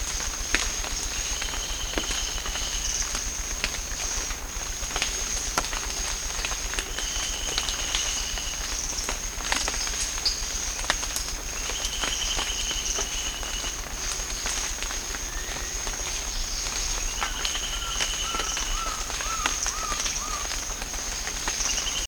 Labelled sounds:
Black-throated Trogon (Trogon rufus)
- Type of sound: song